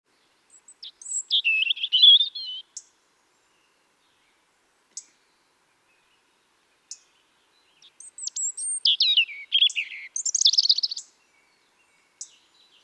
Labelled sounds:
European Robin (Erithacus rubecula)
- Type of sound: call, song
- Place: Tivedens National Park, Västergötland, Sweden
- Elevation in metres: 170
- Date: 2014-04-19 08:21